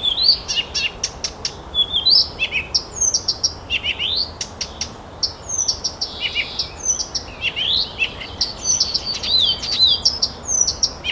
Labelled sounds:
Blyth's Reed Warbler (Acrocephalus dumetorum)
- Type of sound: song